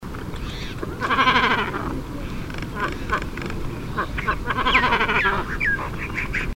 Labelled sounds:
Great Cormorant (Phalacrocorax carbo)
- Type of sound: call
- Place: Amreli, Amreli, Gujarat, India
- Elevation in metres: 110
- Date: 2013-02-23 12:00